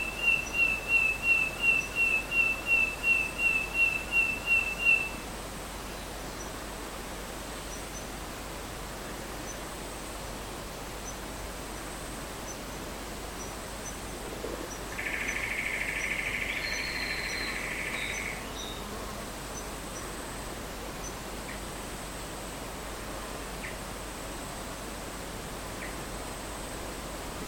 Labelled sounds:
Common Cicadabird (Edolisoma tenuirostre)